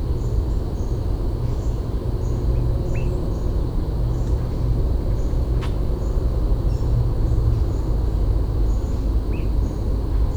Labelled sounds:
Swainson's Thrush (Catharus ustulatus)
- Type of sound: nocturnal flight call